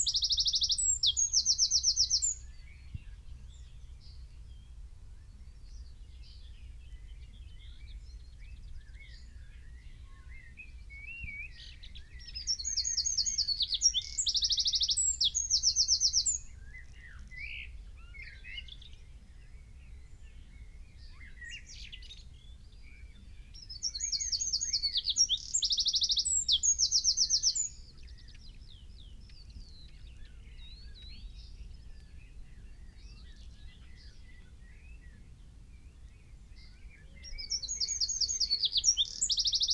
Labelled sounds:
Common Blackbird (Turdus merula)